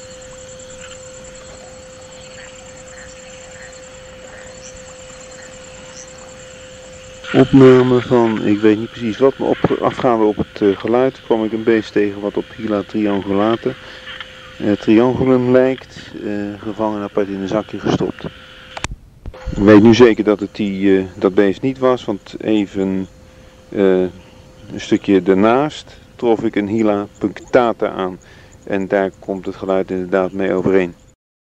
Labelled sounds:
Dotted Treefrog (Boana punctata)